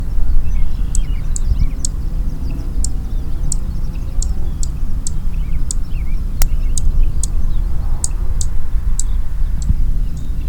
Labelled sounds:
Savannah Sparrow (Passerculus sandwichensis)
- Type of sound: call
- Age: adult
- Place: Michigan, Macomb County, United States
- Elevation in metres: 250
- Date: 2008-06-11